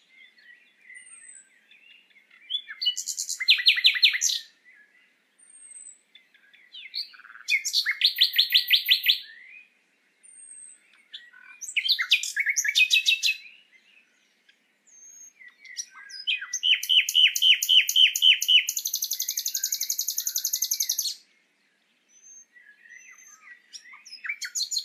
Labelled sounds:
Common Nightingale (Luscinia megarhynchos)
- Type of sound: song